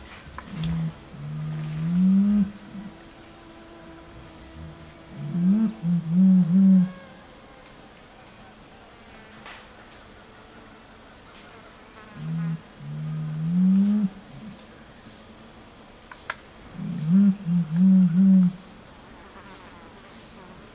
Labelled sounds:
Crestless Curassow (Mitu tomentosum)
- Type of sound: song